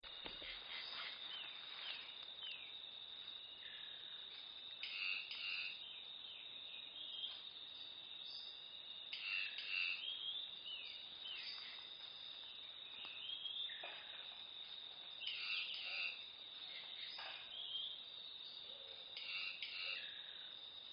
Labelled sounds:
Inca Jay (Cyanocorax yncas)
- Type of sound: aberrant, call
- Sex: male
- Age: adult
- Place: Apía, Risaralda, Colombia
- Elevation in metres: 1900
- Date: 2020-08-17 07:30